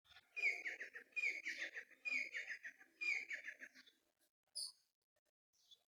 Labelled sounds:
Grey Francolin (Ortygornis pondicerianus)
- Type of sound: call, song
- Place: Coimbatore, Coimbatore, Tamil Nadu, India
- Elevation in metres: 550
- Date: 2019-05-13 07:30
- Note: I was not able to spot this bird but I am hearing this often in the morning and looking familiar. Common sounds that I could hear and spot around the same place in the same time (around morning 7 to 8 am) are Peacock, Cuckoo, Shikra, Common Crow, Red vented Bulbull. I am unable to recognize this bird song